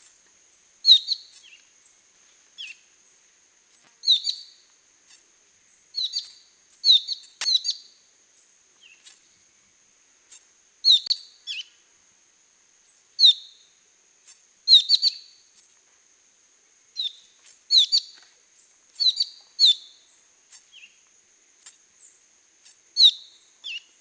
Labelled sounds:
Red-billed Pied Tanager (Lamprospiza melanoleuca)